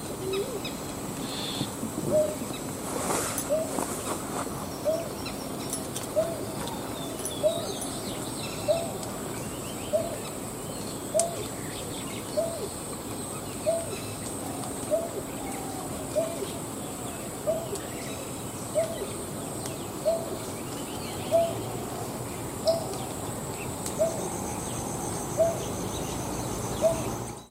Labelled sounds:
Greater Painted-snipe (Rostratula benghalensis)
- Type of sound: call